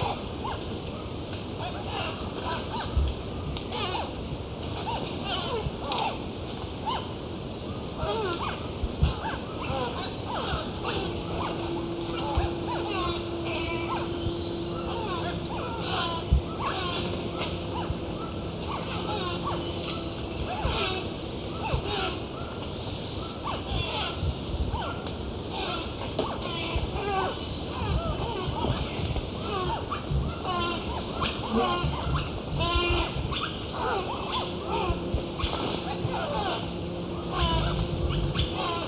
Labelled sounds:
Russet-backed Oropendola (Psarocolius angustifrons)
- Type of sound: call